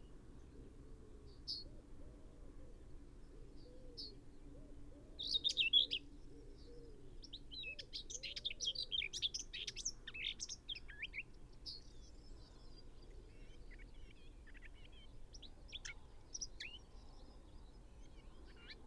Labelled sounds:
Common Whitethroat (Curruca communis)